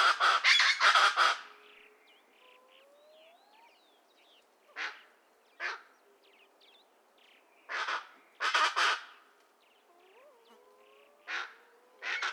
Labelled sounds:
Chaco Chachalaca (Ortalis canicollis)